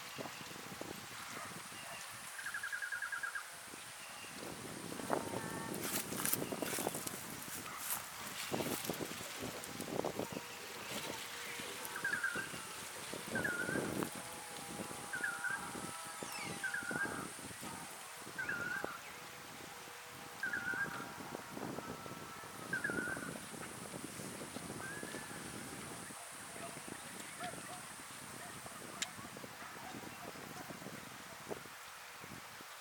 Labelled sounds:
Lance-tailed Manakin (Chiroxiphia lanceolata)